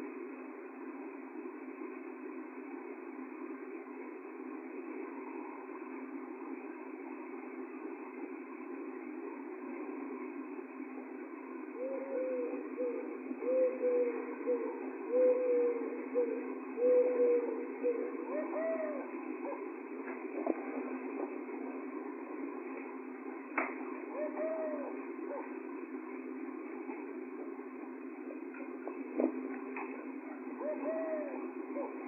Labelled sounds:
Eurasian Collared Dove (Streptopelia decaocto)